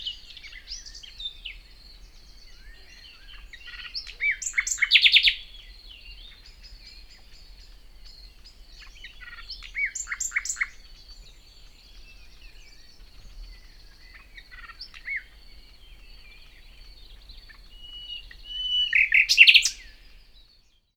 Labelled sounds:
Common Nightingale (Luscinia megarhynchos)
- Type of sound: song